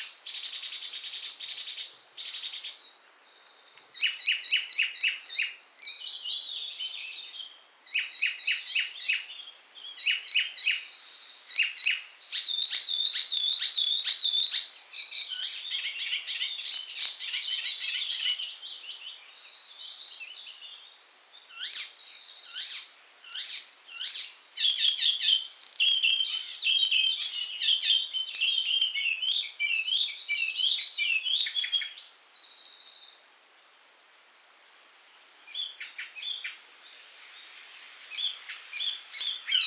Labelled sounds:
Icterine Warbler (Hippolais icterina)